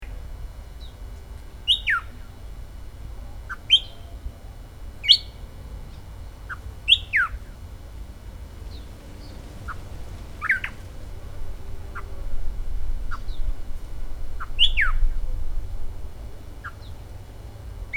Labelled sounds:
Blue Mockingbird (Melanotis caerulescens)
- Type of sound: song
- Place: Mx, Oaxaca Monte Albán, Mexico
- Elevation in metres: 1800
- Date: 2010-06-25
- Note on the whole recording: a bit of wind in the recording